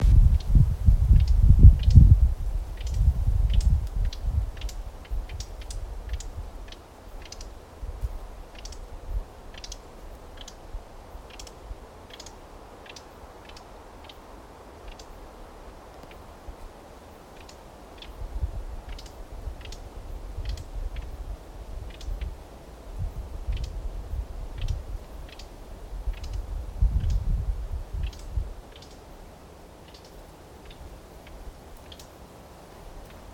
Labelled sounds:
Grey-breasted Wood Wren (Henicorhina leucophrys)
- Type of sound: call
- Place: camino a Las Minas, Veracruz, Mexico
- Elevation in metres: 2300
- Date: 2021-10-16 09:30
- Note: Two individuals, calling moving through bushes